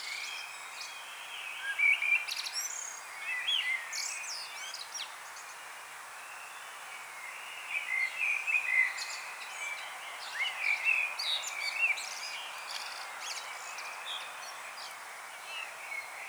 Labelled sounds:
Common Blackbird (Turdus merula)
- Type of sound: song